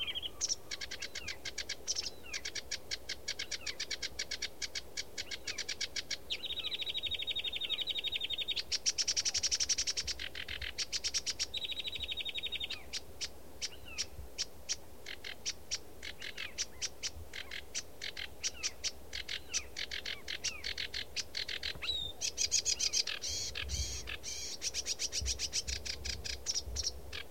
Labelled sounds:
Sedge Warbler (Acrocephalus schoenobaenus)
- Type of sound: song